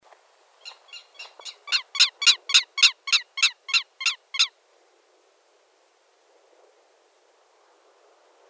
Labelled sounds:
Andean Lapwing (Vanellus resplendens)
- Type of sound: call
- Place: Laguna de los Pozuelos, Jujuy, Argentina
- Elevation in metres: 3680
- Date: 2006-12-06 08:26
- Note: Calls given in flight. The mic was pointed the wrong direction for the first few notes